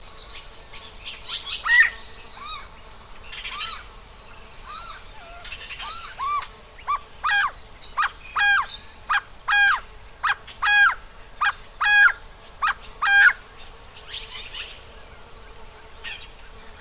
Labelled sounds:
Elegant Quail (Callipepla douglasii)
- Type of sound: song
- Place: San Blas area, Nayarit, Mexico
- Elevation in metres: 0
- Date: 2002-04-02 08:00
- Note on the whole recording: ID certainty 100%. (Archiv. tape 145 side B track 5 seq. B)